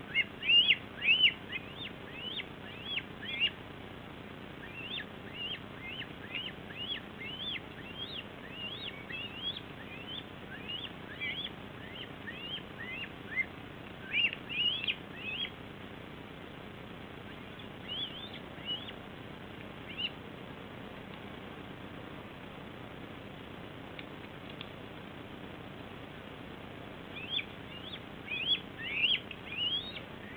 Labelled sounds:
Crested Honey Buzzard (Pernis ptilorhynchus)
- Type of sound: begging call